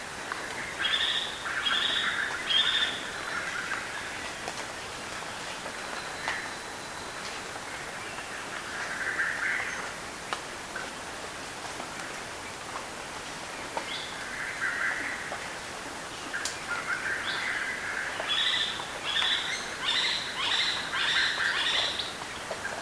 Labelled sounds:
Olive Woodpecker (Dendropicos griseocephalus)
- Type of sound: call
- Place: Suni camp, Chita Forest, southern Udzungwa Scarp, Tanzania
- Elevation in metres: 1502
- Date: 2019-07-20 07:13